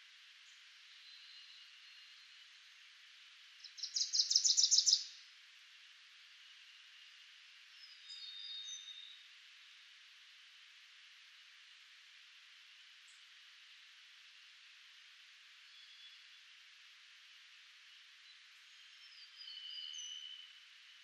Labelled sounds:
Wilson's Warbler (Cardellina pusilla)
- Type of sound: song